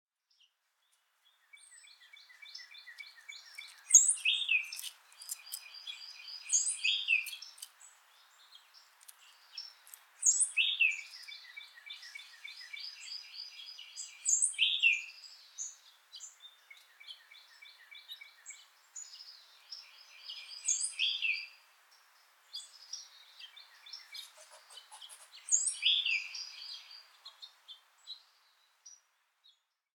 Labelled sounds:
Tufted Titmouse (Baeolophus bicolor)
- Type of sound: song
- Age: adult
- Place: Skidaway Island, Chatham County, GA USA, United States
- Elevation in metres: 0
- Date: 2021-02-20 14:30
- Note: Residential garden with multiple feeders. First thought was Tufted Titmouse. A friend said possibly Carolina Wren. Both have a wide variety of song types, particularly the titmouse. Presented it as mystery on XC, and reviewer agreed. A very unusual song variation for a species with a wide range of vocalizations